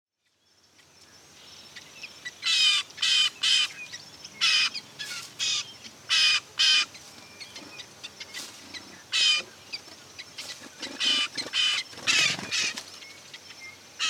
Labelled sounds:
Rattling Cisticola (Cisticola chiniana)
- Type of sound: call
- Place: Manyeleti Game Reserve, South Africa
- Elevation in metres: 360
- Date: 2023-08-30 07:30